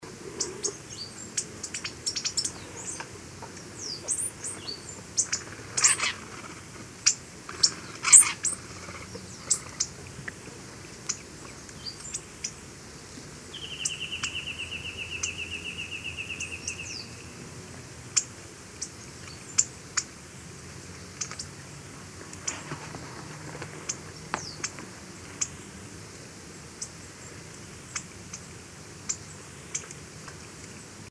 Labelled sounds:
Scarlet-bellied Mountain Tanager (Anisognathus igniventris)
- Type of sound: contact call
- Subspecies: erythrotus
- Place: Pichincha: Pasochoa, Ecuador
- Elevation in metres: 3260
- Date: 1993-02-21 16:30